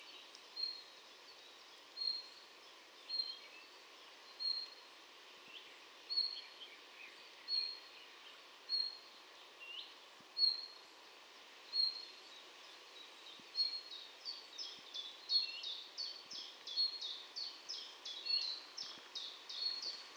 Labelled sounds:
Thrush Nightingale (Luscinia luscinia)
- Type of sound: call
- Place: Tähtvere Parish, Tartu maakond, Estonia
- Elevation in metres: 30
- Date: 2020-07-04 22:00